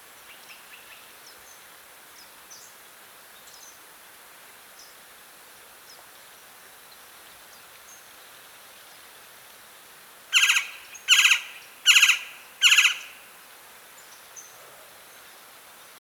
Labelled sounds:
Gila Woodpecker (Melanerpes uropygialis)
- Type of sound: call